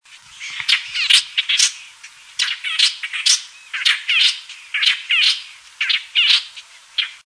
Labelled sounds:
Stripe-backed Wren (Campylorhynchus nuchalis)
- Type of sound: call
- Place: Hato La Hidra, Las Vegas, Cojedes 9.21, -68.32, Venezuela
- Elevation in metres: 110
- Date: 2004-02-13 07:30